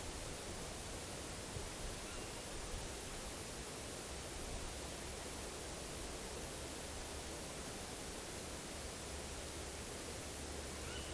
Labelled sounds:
Tawny Owl (Strix aluco)
- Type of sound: duet